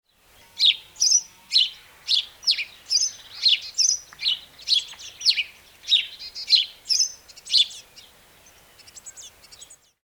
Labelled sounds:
House Sparrow (Passer domesticus)
- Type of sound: call, song
- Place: Trois-Ponts, Liège, Wallonie, Belgium
- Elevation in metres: 600
- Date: 2017-03-24 11:00
- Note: male; funny type of "jingle bell" between chirps